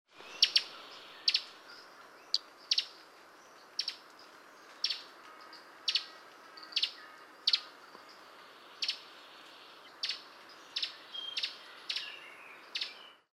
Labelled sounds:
Evergreen Forest Warbler (Bradypterus lopezi)
- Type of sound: call
- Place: Magamba forest reserve, Tanga, Tanzania
- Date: 2019-11-03 07:00